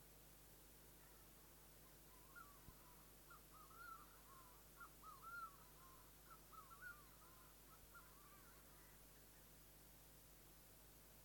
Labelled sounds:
Manx Shearwater (Puffinus puffinus)
- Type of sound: nocturnal flight call
- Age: adult
- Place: Kinloch, Isle of Rum, Scotland, United Kingdom
- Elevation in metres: 10
- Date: 2021-04-14 22:27